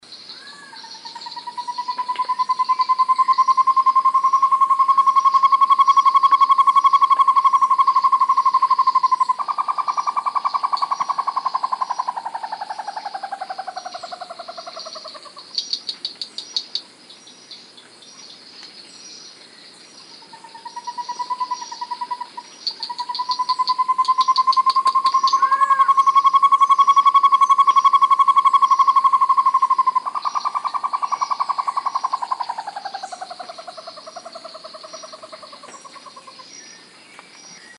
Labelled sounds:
Short-tailed Antthrush (Chamaeza campanisona)
- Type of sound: song
- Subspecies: campanisona
- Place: Serra de Baturite, Ceara, Brazil
- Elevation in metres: 700
- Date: 1998-03-17 06:31
- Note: Humid forest. A very different song from that of the south